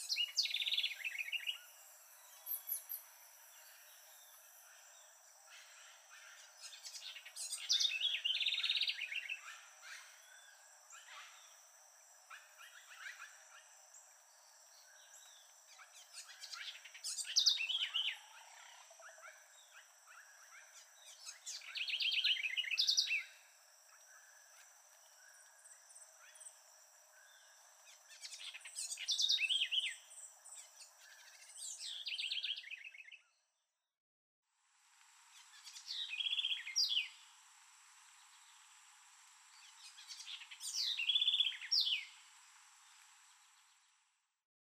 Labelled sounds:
House Wren (Troglodytes aedon)
- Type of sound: song